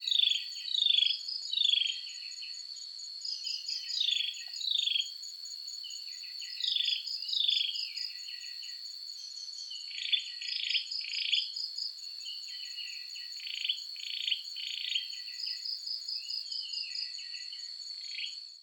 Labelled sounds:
Dark-necked Tailorbird (Orthotomus atrogularis)
- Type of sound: song
- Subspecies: nitidus
- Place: Vang Nam Phueng, Vientiane Prefecture, Laos
- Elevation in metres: 220
- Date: 2020-06-06 06:50